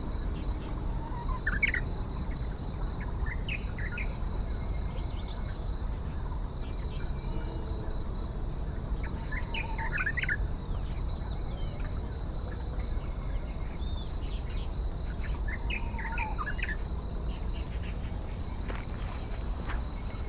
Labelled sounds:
Manchurian Bush Warbler (Horornis canturians)
- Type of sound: song